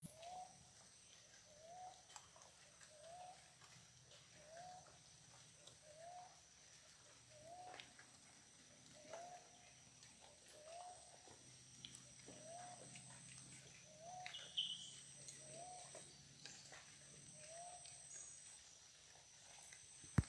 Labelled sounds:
Brown Cuckoo-Dove (Macropygia phasianella)
- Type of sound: call
- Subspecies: quinkan
- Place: Black Mountain Road, Kuranda, Australia
- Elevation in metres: 340
- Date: 2019-12-29 07:11